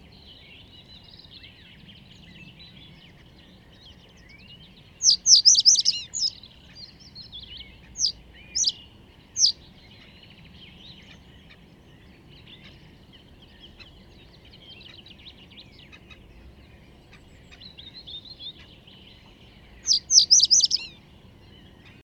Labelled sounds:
Common Reed Bunting (Emberiza schoeniclus)
- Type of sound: song